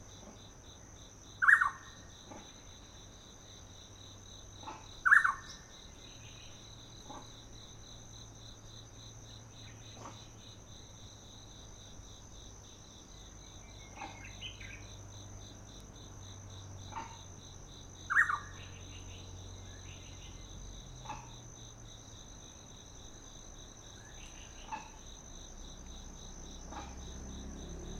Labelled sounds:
Black-necklaced Scimitar Babbler (Erythrogenys erythrocnemis)
- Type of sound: song
- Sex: male
- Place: Taiwan, Hualien County, Taiwan Province
- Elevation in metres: 160
- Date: 2011-05-31 08:22